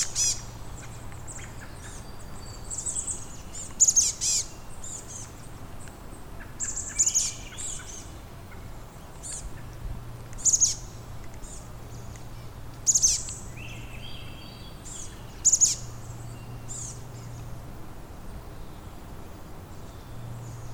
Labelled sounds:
Chestnut-backed Chickadee (Poecile rufescens)
- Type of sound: call